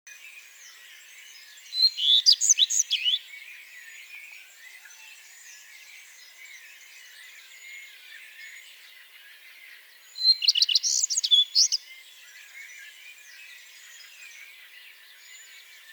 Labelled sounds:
Common Redstart (Phoenicurus phoenicurus)
- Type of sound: song
- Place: Eppan, Bozen, Trentino-Alto Adige, Italy
- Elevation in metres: 550
- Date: 2017-06-04 05:10
- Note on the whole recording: sings mostly from the roof areal of an old wine-growing estate imidst the early morning choir of the birds; sings a lot of different phrases which lateron I will look into. Same bird as in XC376010